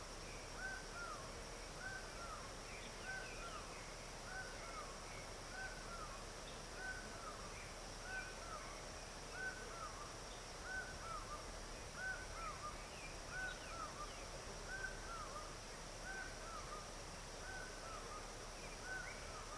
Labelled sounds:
Laughing Falcon (Herpetotheres cachinnans)